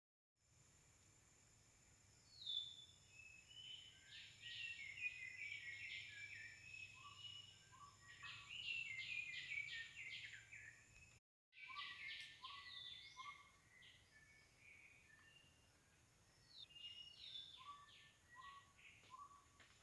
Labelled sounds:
Sooty-capped Babbler (Malacopteron affine)
- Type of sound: call, song
- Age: adult
- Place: Teluk Meranti, Kabupaten Pelalawan, Riau, Indonesia
- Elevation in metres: 30
- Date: 2020-07-24 07:00
- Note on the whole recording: There are about 8 birds